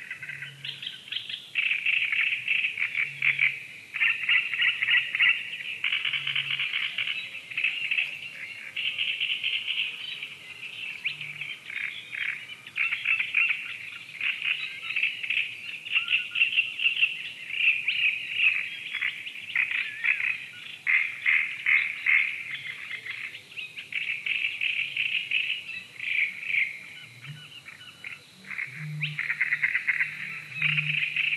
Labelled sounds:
Great Reed Warbler (Acrocephalus arundinaceus)
- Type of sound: song